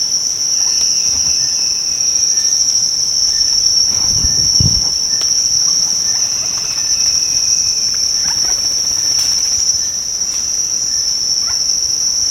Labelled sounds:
Chestnut-winged Starling (Onychognathus fulgidus)
- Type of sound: call
- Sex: female, male
- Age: adult
- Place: Djomo, Bayanga, Sangha-Mbare, Central African Republic
- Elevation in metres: 380
- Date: 2021-03-05 07:30
- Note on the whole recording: A pair of birds gleaning on the side of a tree, chattering contact call